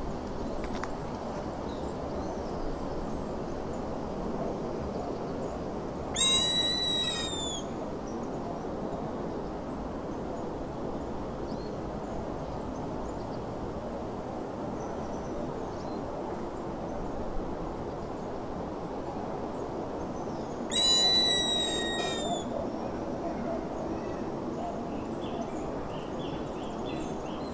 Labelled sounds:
Harris's Hawk (Parabuteo unicinctus)
- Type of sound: call